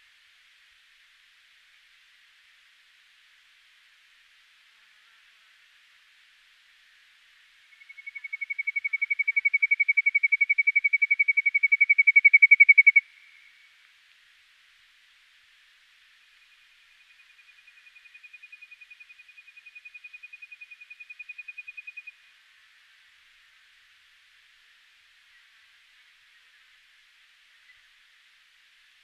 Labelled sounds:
Darwin's Nothura (Nothura darwinii)
- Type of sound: song